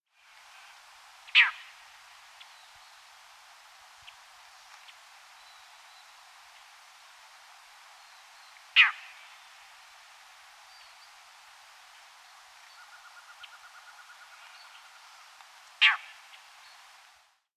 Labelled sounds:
Long-tailed Mockingbird (Mimus longicaudatus)
- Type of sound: call
- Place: El Limon, Lambayeque, Peru
- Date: 2007-12-25 07:30
- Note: ID certainty 100%. (Archiv. tape 521 side A track 113 seq. A)